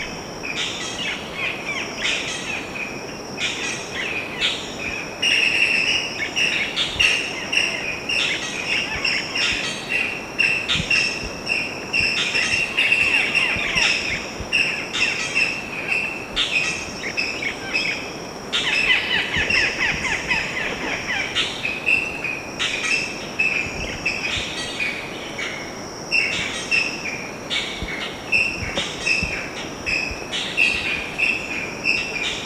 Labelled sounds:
Blue-backed Parrot (Tanygnathus sumatranus)
- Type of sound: call
- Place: Dumoga Bone National Park, Sulawesi, Indonesia
- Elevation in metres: 1300
- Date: 1997-07-24